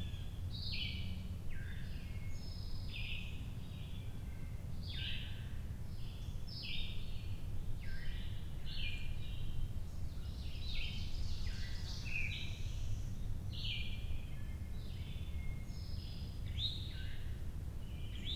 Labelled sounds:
Veery (Catharus fuscescens)